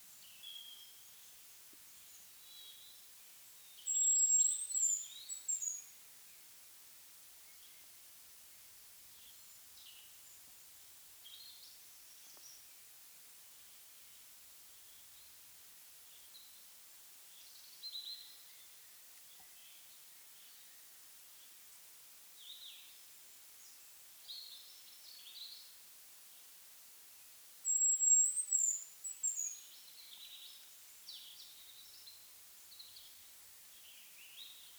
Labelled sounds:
Hazel Grouse (Tetrastes bonasia)
- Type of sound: song